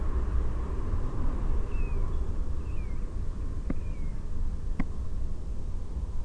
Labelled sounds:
Water Rail (Rallus aquaticus)
- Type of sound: nocturnal flight call
- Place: Great Britain (near Biggleswade), Central Bedfordshire, England, United Kingdom
- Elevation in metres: 30
- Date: 2020-03-25 21:10